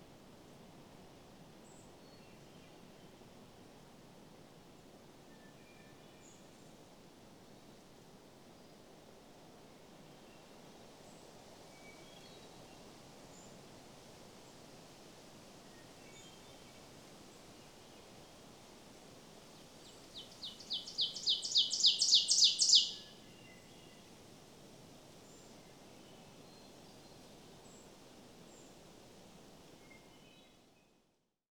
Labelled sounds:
Ovenbird (Seiurus aurocapilla)
- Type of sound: song